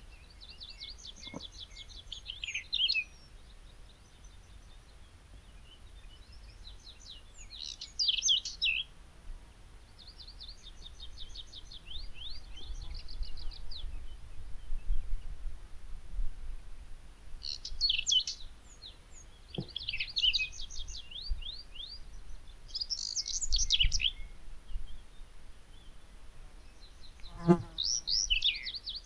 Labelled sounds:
Whinchat (Saxicola rubetra)
- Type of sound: song